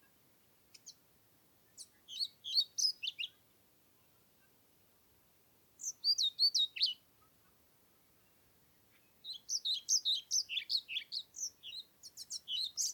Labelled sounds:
European Pied Flycatcher (Ficedula hypoleuca)
- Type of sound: song